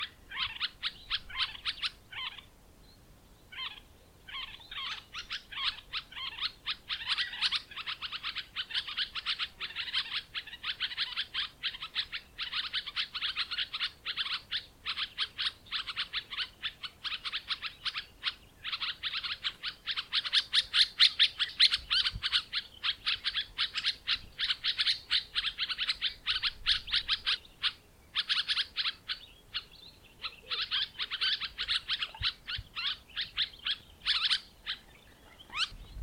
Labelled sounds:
Dark-capped Bulbul (Pycnonotus tricolor)
- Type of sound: alarm call
- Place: Makana Local Municipality (near Grahamstown), Western District, Eastern Cape, South Africa
- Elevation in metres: 420
- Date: 2021-05-15 10:30